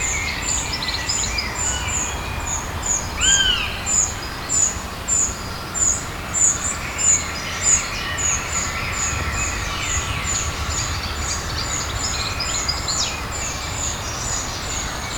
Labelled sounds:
Northern Goshawk (Accipiter gentilis)
- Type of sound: begging call